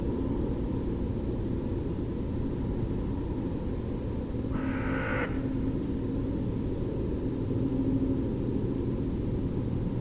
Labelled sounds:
Carrion Crow (Corvus corone)
- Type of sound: call
- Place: Roosendaal, Roosendaal, Noord-Brabant, Netherlands
- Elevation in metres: 10
- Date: 2020-09-12 07:06